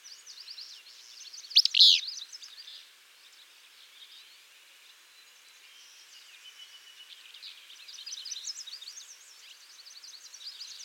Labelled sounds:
Willow Flycatcher (Empidonax traillii)
- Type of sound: song